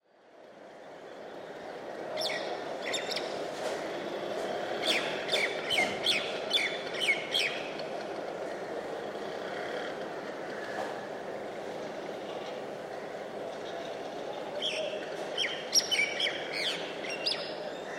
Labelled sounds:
Common Myna (Acridotheres tristis)
- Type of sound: song
- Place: Kothrud, Pune, Maharashtra, India
- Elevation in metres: 600
- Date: 2011-01-18 10:07